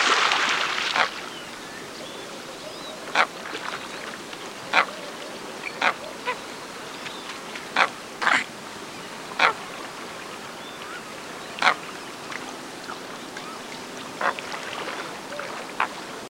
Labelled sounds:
Andean Coot (Fulica ardesiaca)